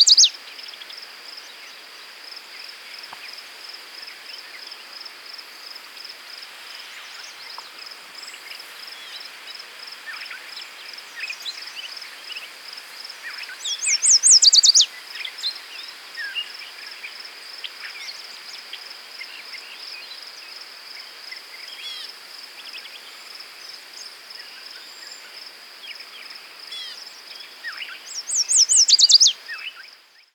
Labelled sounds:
American Yellow Warbler (Setophaga aestiva)
- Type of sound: song